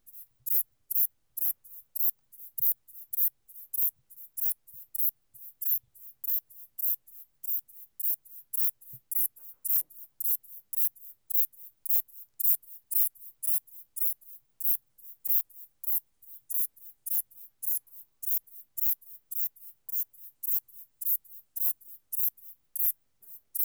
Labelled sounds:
Ephippiger diurnus
- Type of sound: calling song
- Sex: male
- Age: adult
- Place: Posbank, Netherlands
- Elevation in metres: 90
- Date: 1993-09-11
- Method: studio recording
- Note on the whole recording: m,ind.1,roep, 25cm, in bak+lamp, 26°C, setting:4